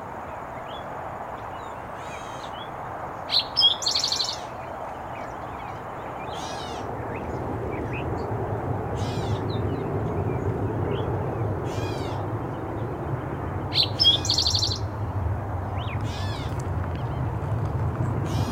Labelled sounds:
Eastern Towhee (Pipilo erythrophthalmus)
- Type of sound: song